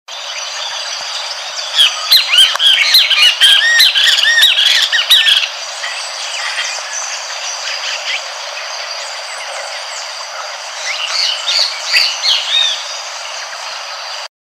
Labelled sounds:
Great Kiskadee (Pitangus sulphuratus)
- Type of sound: song
- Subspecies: maximiliani
- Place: Pampas de Santa Rosa del río Yacuma, Beni, Bolivia
- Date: 2011-09-11